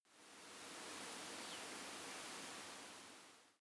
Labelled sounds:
Ortolan Bunting (Emberiza hortulana)
- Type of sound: flight call, nocturnal flight call
- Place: Tarnos, Landes, Nouvelle-Aquitaine, France
- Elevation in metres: 40
- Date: 2019-08-19 02:30
- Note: Filters use : high pass filter : 1000 kHz - 12 dB, amplify : 15dB, fade in, fade out